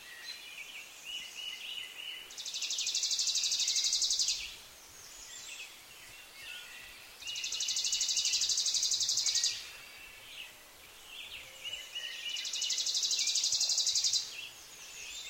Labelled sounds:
Chipping Sparrow (Spizella passerina)
- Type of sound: dawn song?